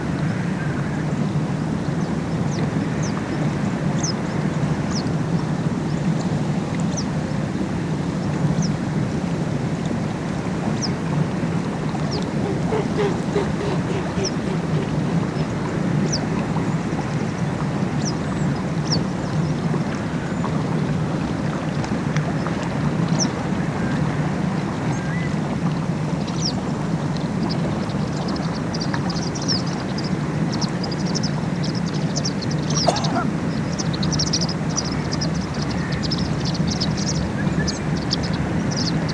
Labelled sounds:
Western Yellow Wagtail (Motacilla flava)
- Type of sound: flight call
- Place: Ireland (near Ballyvoge), Cork, County Cork, Ireland
- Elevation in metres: 50
- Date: 2021-09-10 07:30